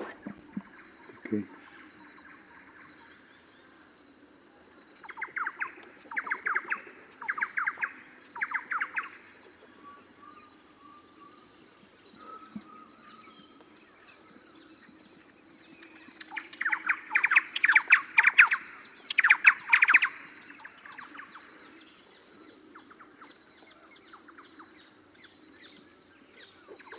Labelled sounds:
Thrush-like Wren (Campylorhynchus turdinus)